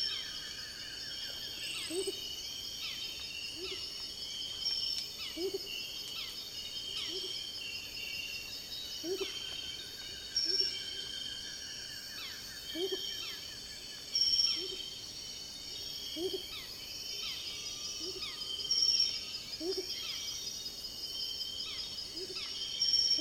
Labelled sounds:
Amazonian Motmot (Momotus momota)